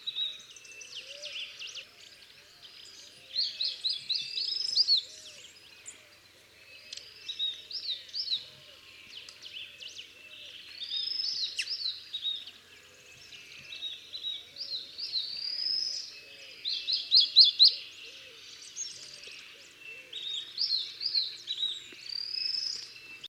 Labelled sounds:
Masked Gnatcatcher (Polioptila dumicola)
- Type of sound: song